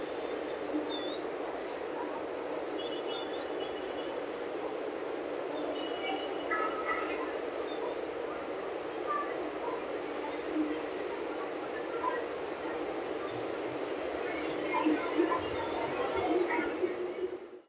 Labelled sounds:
Band-winged Nightjar (Systellura longirostris)
- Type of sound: song
- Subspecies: longirostris
- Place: Jardim Icaraí, Niterói, Rio de Janeiro, Brazil
- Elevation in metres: 0
- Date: 2022-08-09 21:45